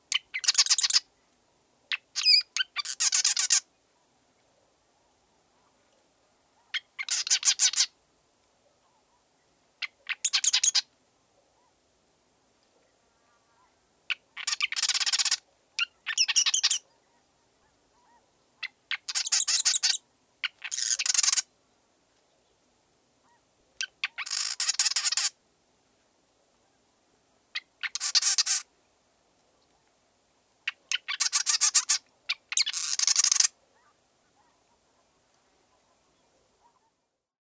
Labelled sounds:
Marsh Wren (Cistothorus palustris)
- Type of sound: song